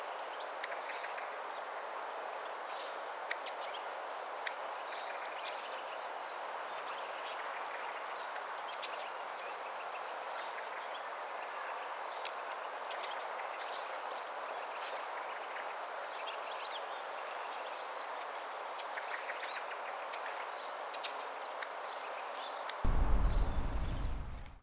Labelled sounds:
Hawfinch (Coccothraustes coccothraustes)
- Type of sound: call
- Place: Muri bei Bern, Bern, Switzerland
- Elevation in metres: 500
- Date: 2021-01-22 14:30